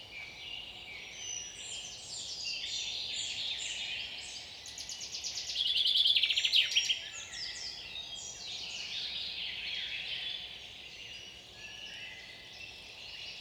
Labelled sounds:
Common Chaffinch (Fringilla coelebs)
- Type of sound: song